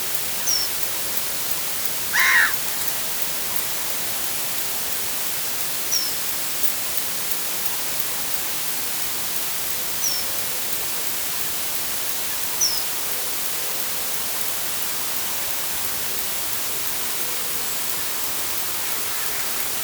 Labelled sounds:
Common Kingfisher (Alcedo atthis)
- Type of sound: call, flight call
- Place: Parc de Saint-Cloud (near Saint-Cloud), Hauts-de-Seine, Île-de-France, France
- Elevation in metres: 130
- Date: 2019-08-10 07:00